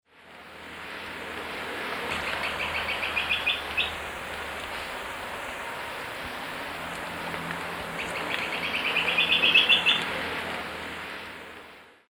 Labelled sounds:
Olive-backed Woodcreeper (Xiphorhynchus triangularis)
- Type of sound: song
- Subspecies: triangularis
- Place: Morona-Santiago: mid Gualaceo-Limón road, Ecuador
- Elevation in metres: 2250
- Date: 1997-12-20